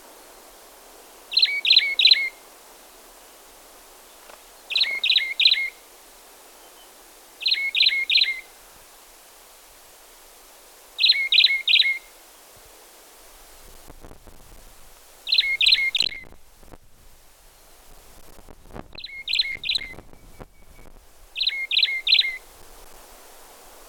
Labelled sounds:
Juniper Titmouse (Baeolophus ridgwayi)
- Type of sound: song